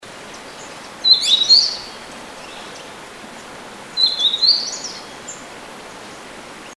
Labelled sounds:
Grey-headed Canary-flycatcher (Culicicapa ceylonensis)
- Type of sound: song
- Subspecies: calochrysea
- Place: Sattal, Uttarakhand, India
- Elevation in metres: 1500
- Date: 2011-03-01
- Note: In a small party of birds